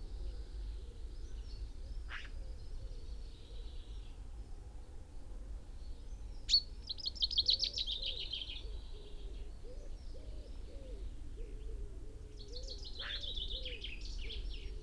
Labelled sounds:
Eurasian Magpie (Pica pica)